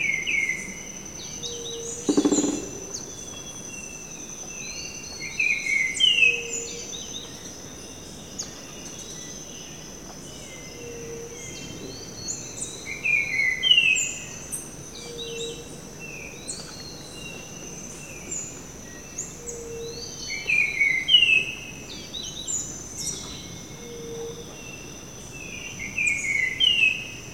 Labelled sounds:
Slate-colored Grosbeak (Saltator grossus)
- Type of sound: song